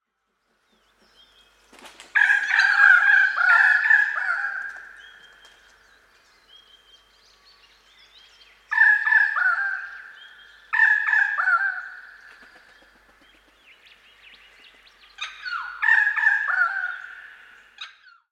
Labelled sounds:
Pied Currawong (Strepera graculina)
- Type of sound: song
- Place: Warrumbungle National Park, New South Wales, Australia
- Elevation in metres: 460
- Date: 2015-03-31 17:00